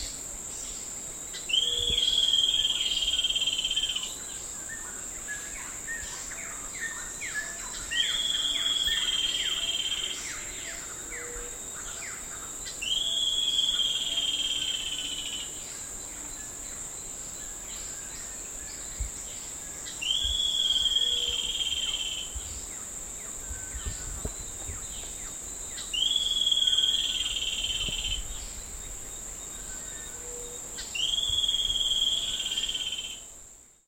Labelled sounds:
Trilling Gnatwren (Ramphocaenus melanurus)
- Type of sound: call